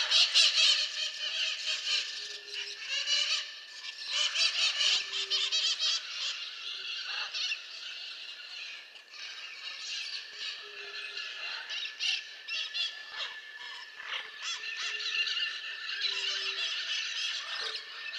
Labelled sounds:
Mitred Parakeet (Psittacara mitratus)
- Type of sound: call